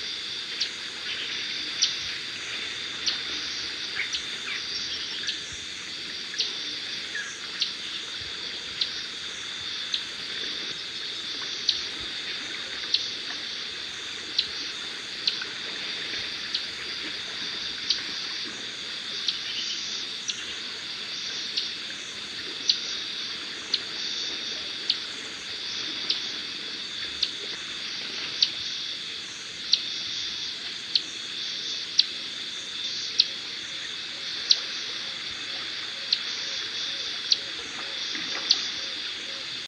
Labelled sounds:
Ladder-tailed Nightjar (Hydropsalis climacocerca)